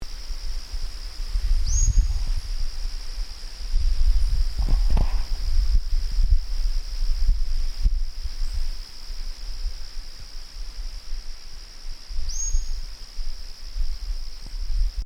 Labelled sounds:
Yellowish Flycatcher (Empidonax flavescens)
- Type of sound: song
- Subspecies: salvini
- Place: Fince de Santa Theresa del Mogoton, Nueva Segovia, Nicaragua
- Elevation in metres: 1500
- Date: 2016-06-17 06:00
- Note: Calling from riparian tract in Pine-Oak forest no far below the submontane/cloud forest belt